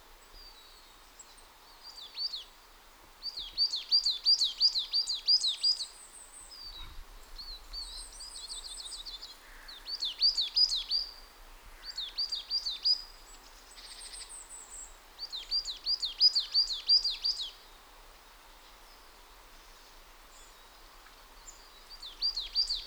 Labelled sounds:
Coal Tit (Periparus ater)